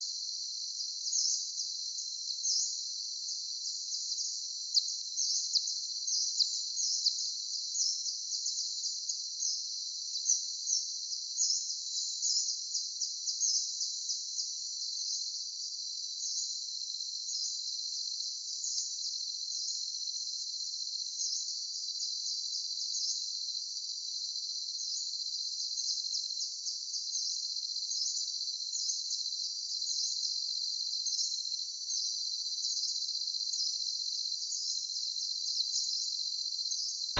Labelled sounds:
Yellow-browed Warbler (Phylloscopus inornatus)
- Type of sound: call
- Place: Lao Cai, Vietnam
- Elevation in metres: 160
- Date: 2009-04-08 06:00